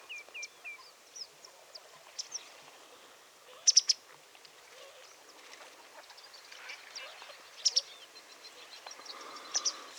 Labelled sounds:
White Wagtail (Motacilla alba)
- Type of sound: flight call
- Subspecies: personata
- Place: Altanteel, Zereg, Khovd, Mongolia
- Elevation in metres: 1100
- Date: 2022-09-02 09:30